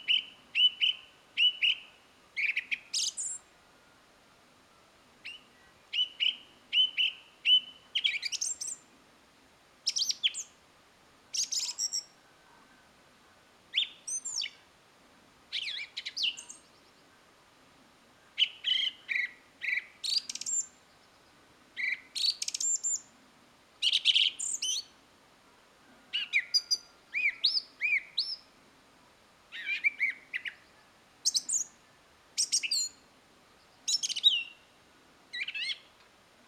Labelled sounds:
Song Thrush (Turdus philomelos)
- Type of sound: song